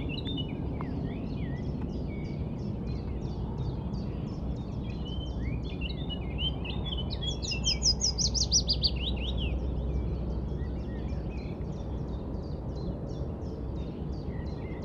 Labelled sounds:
Willow Warbler (Phylloscopus trochilus)
- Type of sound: song